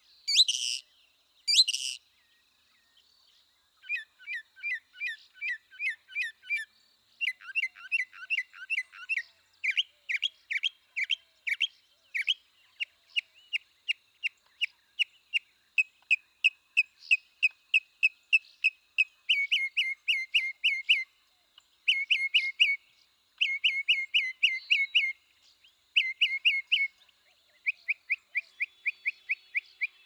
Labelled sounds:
Northern Mockingbird (Mimus polyglottos)